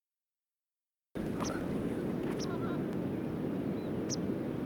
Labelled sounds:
White Wagtail (Motacilla alba)
- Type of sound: call
- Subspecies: subpersonata
- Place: Tamri, Agadir-Ida-Ou Tanane Province, Souss-Massa, Morocco
- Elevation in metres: 0
- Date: 2022-03-02 11:00